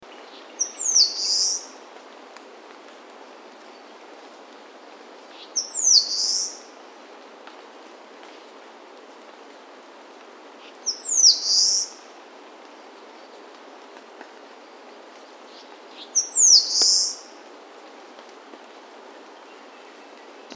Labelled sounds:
Eastern Crowned Warbler (Phylloscopus coronatus)
- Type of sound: song
- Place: Sounkyo area, Kamikawa, Hokkaido Prefecture, Japan
- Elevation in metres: 600
- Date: 2012-06-22 08:44
- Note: Same location as XC155745, XC155747, XC155748 and probably one of the individuals on these tracks